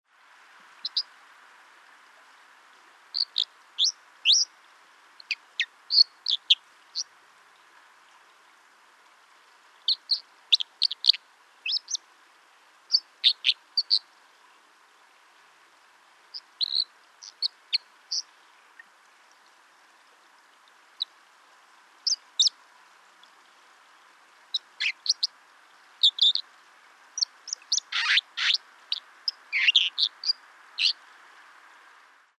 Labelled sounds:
White-throated Dipper (Cinclus cinclus)
- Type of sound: song
- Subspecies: cinclus
- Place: Gmina Pasym (near Tylkowo), szczycieński, warmińsko-mazurskie, Poland
- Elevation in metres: 140
- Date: 2016-02-14 15:00